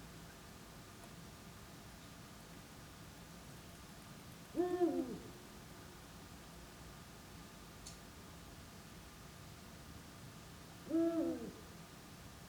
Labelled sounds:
Eurasian Eagle-Owl (Bubo bubo)